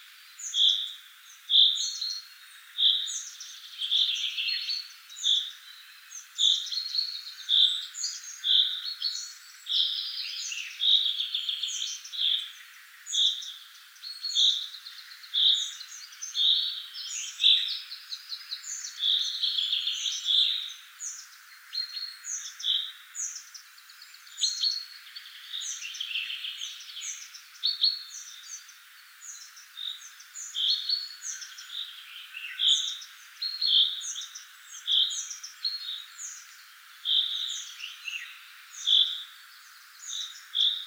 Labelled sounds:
Spotted Flycatcher (Muscicapa striata)